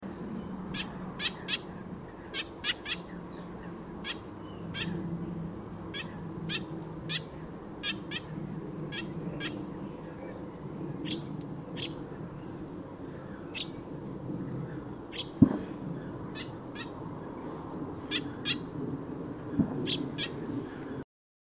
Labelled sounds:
Eurasian Tree Sparrow (Passer montanus)
- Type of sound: call
- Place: Joyeux, Ain, Auvergne-Rhône-Alpes, France
- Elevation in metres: 280
- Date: 2018-02-10 09:00
- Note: Prise au bord d'un étang. Beaucoup d'arbuste. L'oiseau semble être perché en hauteur. Je n'ai pas pu l'apercevoir, hélas. J'ai d'abord pensé à un pie grièche mais ce n'est pas la saison